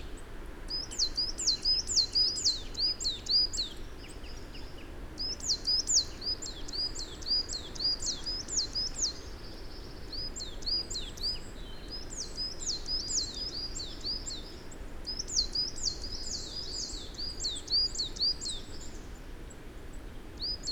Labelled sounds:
Coal Tit (Periparus ater)
- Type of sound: song